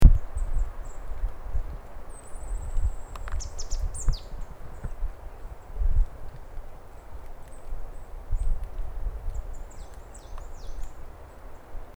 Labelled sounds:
Marsh Tit (Poecile palustris)
- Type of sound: call, song
- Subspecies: dresseri
- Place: East Northamptonshire District, Northamptonshire, England, United Kingdom
- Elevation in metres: 90
- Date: 2020-02-02 11:00
- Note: Call followed by some song from bird in understorey after rain cleared